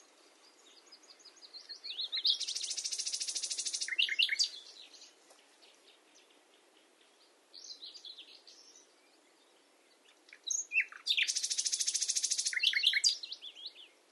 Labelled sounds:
Common Nightingale (Luscinia megarhynchos)
- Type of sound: song